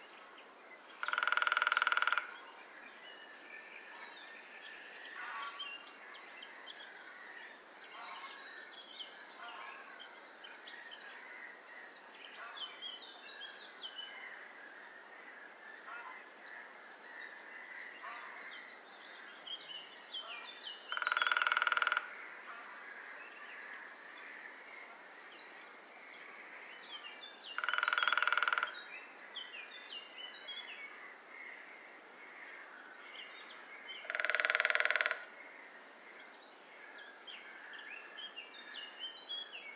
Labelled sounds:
Lesser Spotted Woodpecker (Dryobates minor)
- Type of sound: drumming